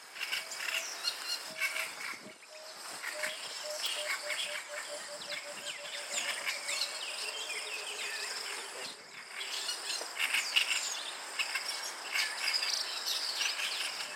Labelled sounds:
Great Reed Warbler (Acrocephalus arundinaceus)
- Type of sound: song
- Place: Marromeu, Sofala, Mozambique
- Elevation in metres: 30
- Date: 2019-12-15 10:30